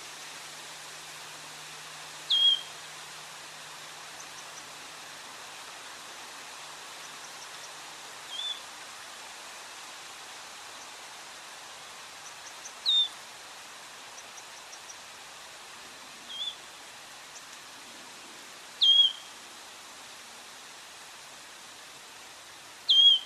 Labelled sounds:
Wood Warbler (Phylloscopus sibilatrix)
- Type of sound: call